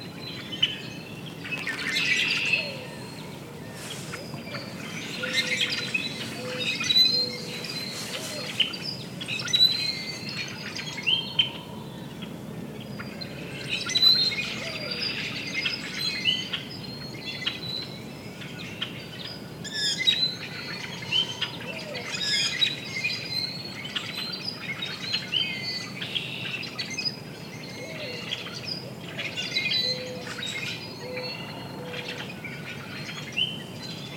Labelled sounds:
Rusty Blackbird (Euphagus carolinus)